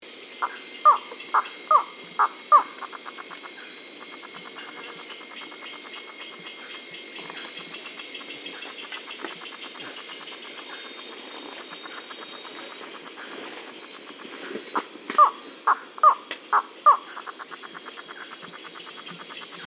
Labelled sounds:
Manu Antbird (Cercomacra manu)
- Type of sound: song
- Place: Cristalino Jungle Lodge, MT, Brazil
- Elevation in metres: 250
- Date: 2009-09-02 08:50